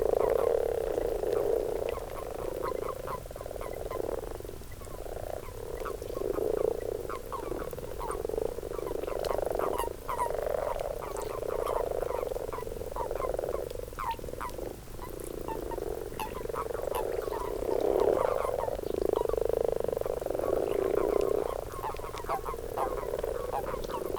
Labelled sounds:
Common Frog (Rana temporaria)
- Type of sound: advertisement call